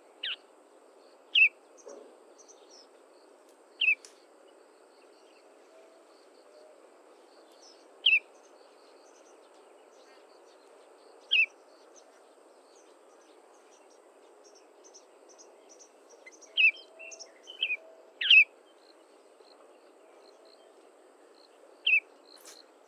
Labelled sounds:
Sooty-headed Bulbul (Pycnonotus aurigaster)
- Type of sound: call